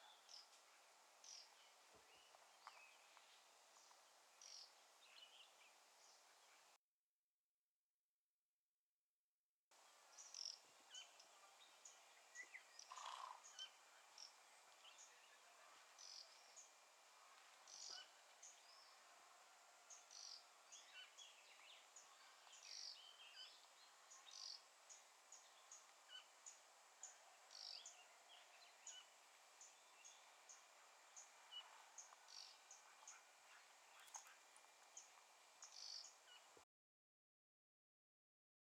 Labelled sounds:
Taiga Flycatcher (Ficedula albicilla)
- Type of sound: call